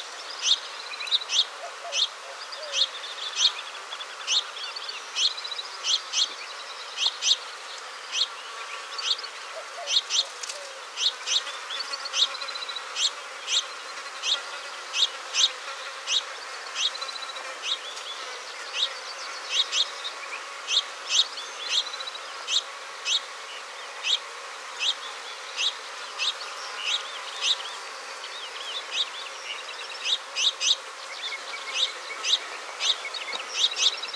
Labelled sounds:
House Finch (Haemorhous mexicanus)
- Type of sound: song